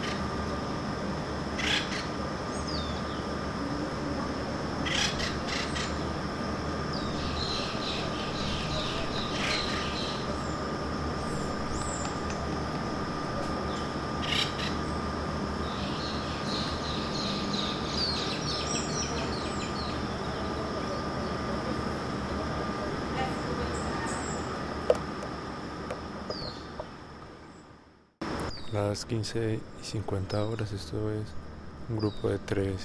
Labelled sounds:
Acorn Woodpecker (Melanerpes formicivorus)
- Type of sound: song